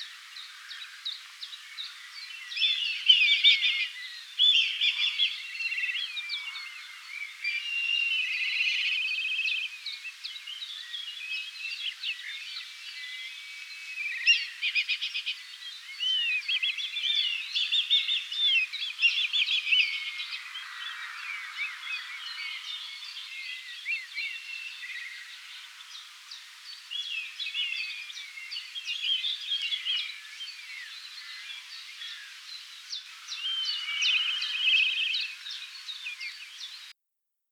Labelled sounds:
Red Kite (Milvus milvus)
- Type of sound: call